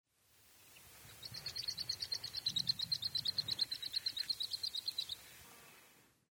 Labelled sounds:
Scale-throated Earthcreeper (Upucerthia dumetaria)
- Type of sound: song
- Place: Banos las Colinas, Chile
- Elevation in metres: 2700
- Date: 2007-12-30 20:00